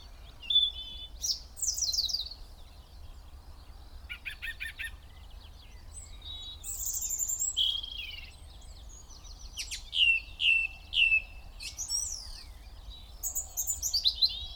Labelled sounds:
Song Thrush (Turdus philomelos)
- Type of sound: song